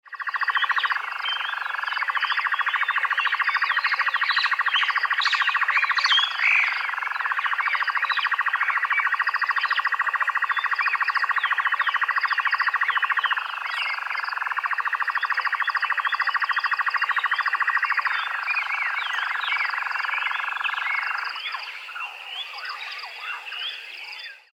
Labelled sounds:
Square-tailed Nightjar (Caprimulgus fossii)
- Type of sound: song
- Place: Lake Mburo National Park, Kiruhura, Western Region, Uganda
- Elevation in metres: 1300
- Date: 2015-02-23 05:41
- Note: First 30 seconds missing. Habitat: accacia savanna